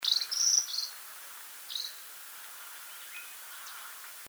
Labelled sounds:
Tropical Kingbird (Tyrannus melancholicus)
- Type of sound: call
- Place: Kino Springs, Santa Cruz, Arizona, United States
- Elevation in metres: 1100
- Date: 1990-07-11
- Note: Natural calls from a pair of birds in riparian vegetation